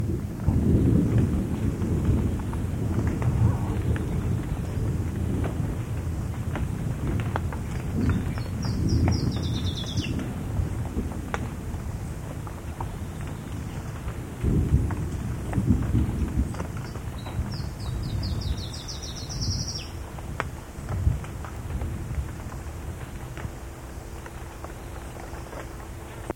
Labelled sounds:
Black-crested Warbler (Myiothlypis nigrocristata)
- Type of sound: song
- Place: Provincia de Napo, Ecuador
- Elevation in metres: 2800
- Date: 2004-04-13 06:00